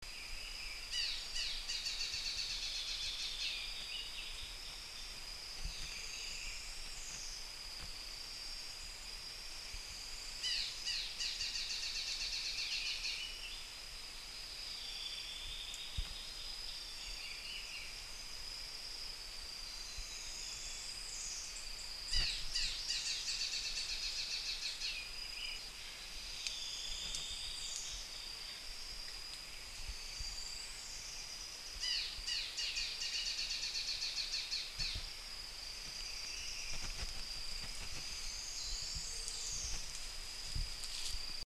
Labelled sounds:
Grey-hooded Flycatcher (Mionectes rufiventris)
- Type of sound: song
- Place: Barra do Monte Alegre, Chapecó, Santa Catarina, Brazil
- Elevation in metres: 385
- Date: 2008-09-26